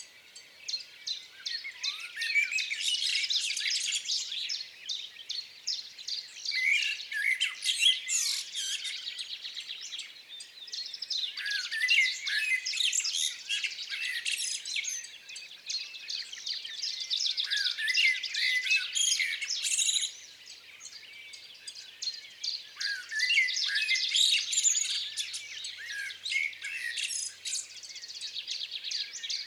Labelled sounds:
Common Blackbird (Turdus merula)
- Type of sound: song